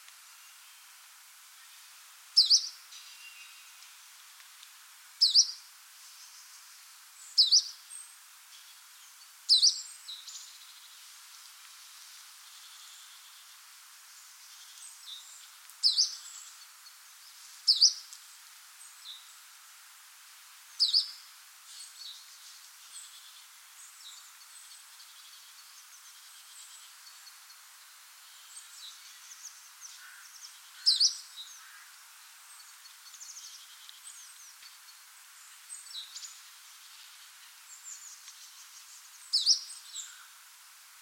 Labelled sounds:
Hume's Leaf Warbler (Phylloscopus humei)
- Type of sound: call
- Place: Beijum, Groningen, Groningen, Netherlands
- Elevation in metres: 0
- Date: 2012-12-27 16:00
- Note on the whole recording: Vagrant in the Netherlands